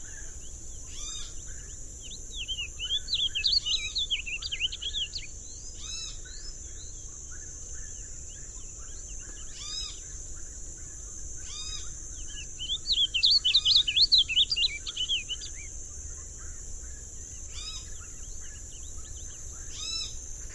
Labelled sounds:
Grey-crowned Yellowthroat (Geothlypis poliocephala)
- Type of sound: song